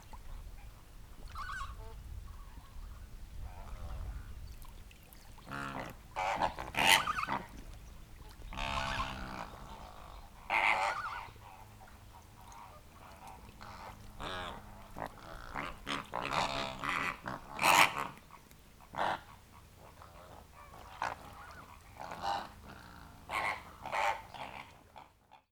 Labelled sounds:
Greater Flamingo (Phoenicopterus roseus)
- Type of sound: call